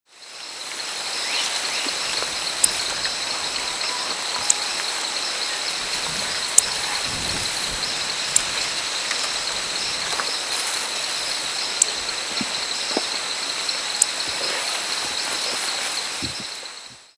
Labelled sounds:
Wedge-tailed Grass Finch (Emberizoides herbicola)
- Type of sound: call
- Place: Savane Beauséjour, Montsinéry-Tonnegrande, French Guiana
- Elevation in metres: 10
- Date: 2020-02-09 16:00